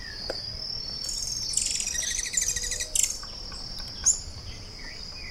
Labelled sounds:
White-barred Piculet (Picumnus cirratus)
- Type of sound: call
- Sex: female, male
- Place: Angra dos Reis, Angra dos Reis, Rio de Janeiro, Brazil
- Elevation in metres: 20
- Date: 2016-12-20 07:30